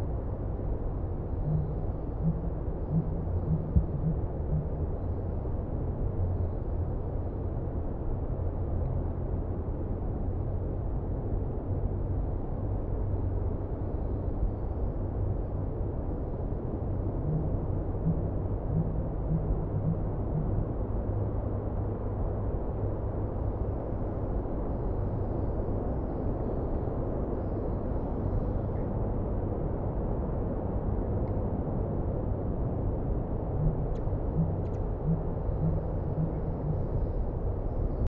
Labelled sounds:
Sooty Grouse (Dendragapus fuliginosus)
- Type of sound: song